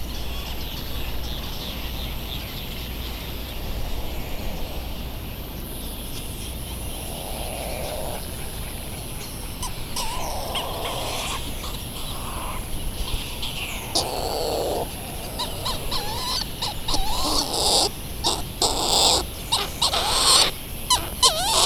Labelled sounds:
Bonin Petrel (Pterodroma hypoleuca)